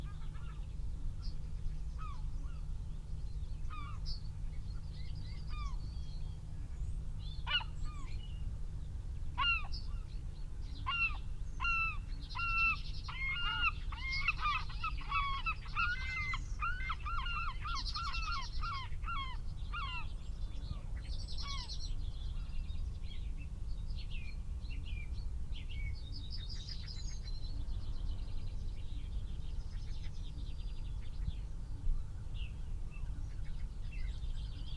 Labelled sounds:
European Herring Gull (Larus argentatus)
- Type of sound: call, flight call
- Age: adult
- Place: Ryedale District, (near Helperthorpe), North Yorkshire, England, United Kingdom
- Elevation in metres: 90
- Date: 2021-02-27 08:18
- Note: Herring gull call ... upwards facing SASS to Zoom H5 ... taken from extended unattended recording ... background noise of all sorts